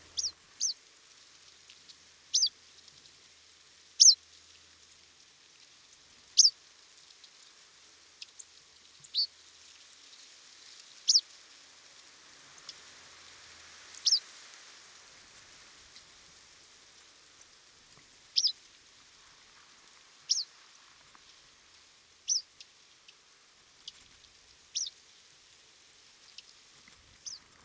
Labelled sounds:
Pallas's Reed Bunting (Emberiza pallasi)
- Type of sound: call
- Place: Argalant, Töv, Mongolia
- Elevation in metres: 1200
- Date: 2022-09-10 08:00